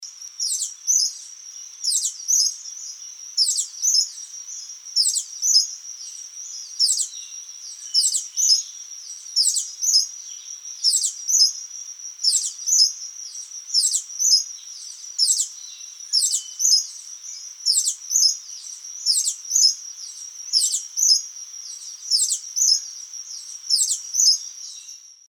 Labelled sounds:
Scale-throated Hermit (Phaethornis eurynome)
- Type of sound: song
- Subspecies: eurynome
- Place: RPPN Serra Bonita, Camacan, BA, Brazil
- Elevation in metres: 800
- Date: 2001-11-05 08:28
- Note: Remnants of secondary humid forest. Perched inside a bush